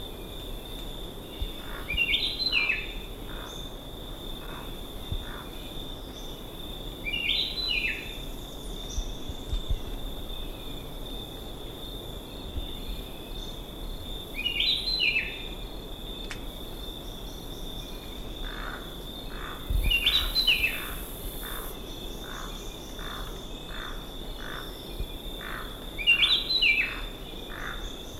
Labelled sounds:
Grey-breasted Wood Wren (Henicorhina leucophrys)